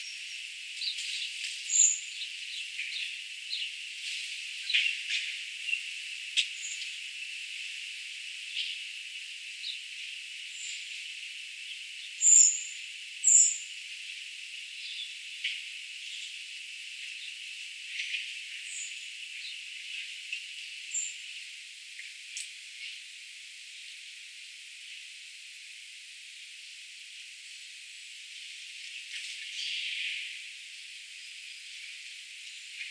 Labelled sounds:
Common Blackbird (Turdus merula)
- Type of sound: call
- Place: Augsburg, Vogelmauer 13, Germany
- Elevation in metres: 480
- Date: 2016-01-06 09:30